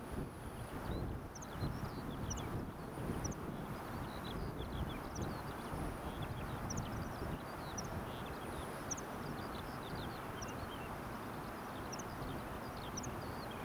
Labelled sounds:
Meadow Pipit (Anthus pratensis)
- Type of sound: alarm call, call
- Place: Arnhem, Arnhem, Gelderland, Netherlands
- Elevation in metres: 70
- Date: 2015-05-26 08:00